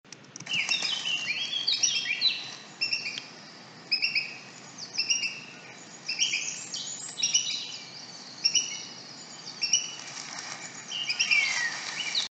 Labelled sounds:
Booted Eagle (Hieraaetus pennatus)
- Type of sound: begging call
- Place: Feital, Trancoso, Guarda, Portugal
- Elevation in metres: 750
- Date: 2019-04-22 12:00
- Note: Big bird, at first I thought it was a buteo buteo, saw the adult leaving the nest looked like a bird of prey flight. Nest on top of an oak tree